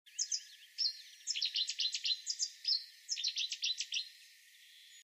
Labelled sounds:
Cetti's Warbler (Cettia cetti)
- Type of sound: song
- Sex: male
- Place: parque del alamillo, sevilla, andalucía, Spain
- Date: 2015-03-14